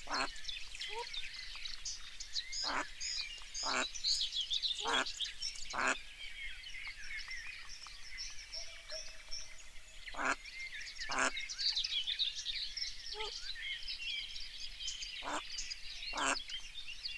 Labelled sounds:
Mallard (Anas platyrhynchos)
- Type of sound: call